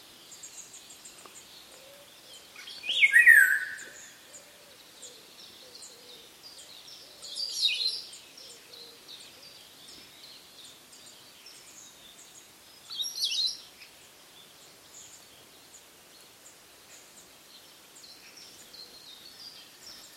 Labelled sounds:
Eurasian Golden Oriole (Oriolus oriolus)